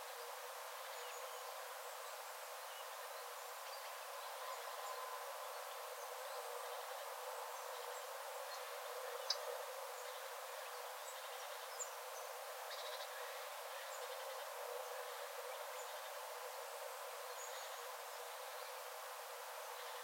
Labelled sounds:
Eurasian Blackcap (Sylvia atricapilla)
- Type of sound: alarm call